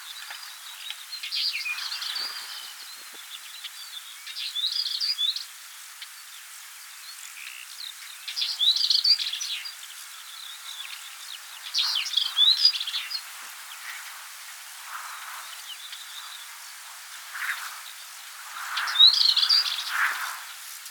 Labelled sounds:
Northern Wheatear (Oenanthe oenanthe)
- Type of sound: song
- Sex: male
- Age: adult
- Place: Arrondissement de Castellane (near Soleilhas), Alpes-de-Haute-Provence, Provence-Alpes-Côte d'Azur, France
- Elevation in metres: 1600
- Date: 2022-06-15 12:00
- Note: amplification 24 db